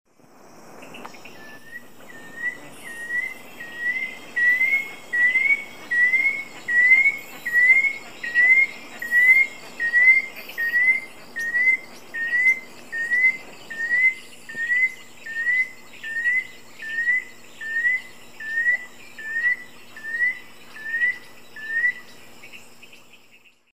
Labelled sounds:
Uniform Crake (Amaurolimnas concolor)
- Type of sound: song
- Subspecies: castaneus
- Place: Madre de Dios: 'Amazonia Lodge', Peru
- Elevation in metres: 530
- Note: Moore et al. 2013: Bird Sounds of Ecuador DVD In response to whistled imitation